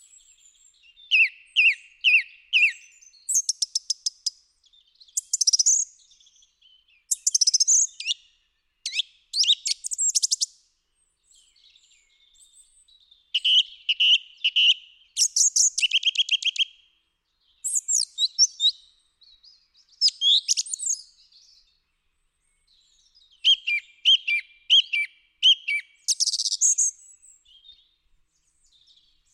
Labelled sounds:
Song Thrush (Turdus philomelos)
- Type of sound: song
- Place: Coutras, Gironde, Nouvelle-Aquitaine, France
- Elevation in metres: 10
- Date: 2019-02-27 07:00